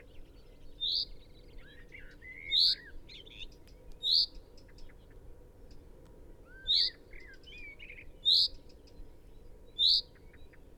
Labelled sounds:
Common Chaffinch (Fringilla coelebs)
- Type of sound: call, song
- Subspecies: coelebs
- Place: Ryedale District, (near Weaverthorpe), North Yorkshire, England, United Kingdom
- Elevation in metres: 110
- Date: 2019-04-15 05:52